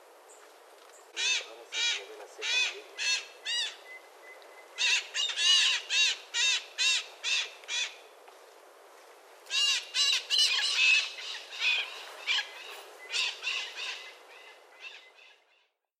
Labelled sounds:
Golden-plumed Parakeet (Leptosittaca branickii)
- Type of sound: call
- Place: Reserva Tapichalaca, Valladolid, Zamora-Chinchipe, Ecuador
- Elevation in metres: 2500
- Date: 2014-12-23 09:30